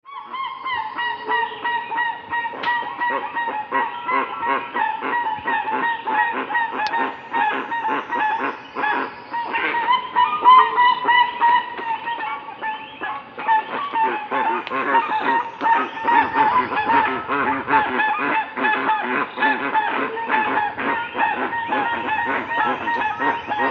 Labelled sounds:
Crested Guan (Penelope purpurascens)
- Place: Santa Rosa National Park, Costa Rica
- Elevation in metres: 300
- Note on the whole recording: A duet?